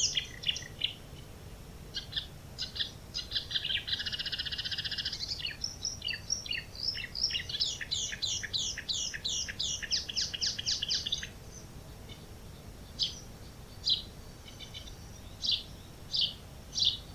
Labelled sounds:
Marsh Warbler (Acrocephalus palustris)
- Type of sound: song